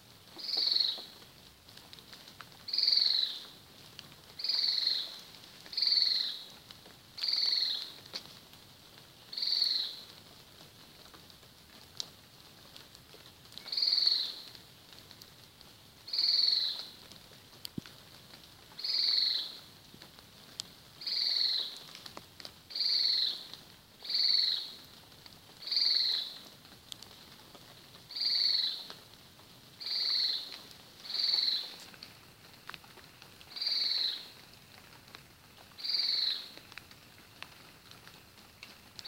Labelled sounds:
Perija Tapaculo (Scytalopus perijanus)
- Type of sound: call